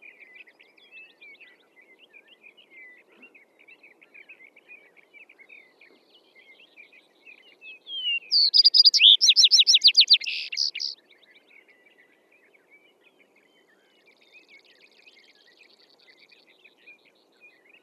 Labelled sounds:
Vesper Sparrow (Pooecetes gramineus)
- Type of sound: song